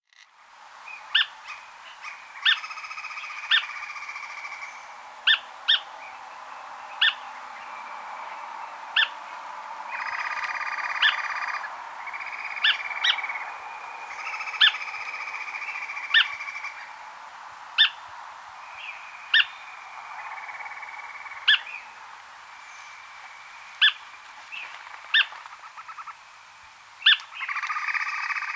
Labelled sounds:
Unicolored Tapaculo (Scytalopus unicolor)
- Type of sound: call
- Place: Cajamarca area, Cajamarca, Peru
- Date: 2008-01-11 08:00
- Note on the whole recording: ID certainty 100%. (Archiv. tape 528 side A track 126 seq. B)